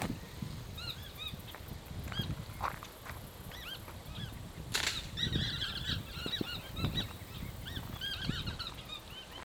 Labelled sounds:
Sora (Porzana carolina)
- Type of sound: alarm call
- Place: Augusta, Richmond, Georgia, United States
- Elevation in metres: 40
- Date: 2011-09-19 17:38